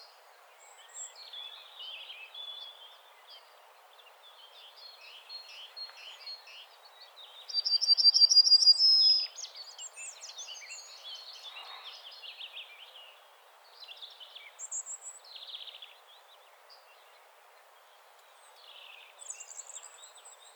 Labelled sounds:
Yellowhammer (Emberiza citrinella)
- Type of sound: song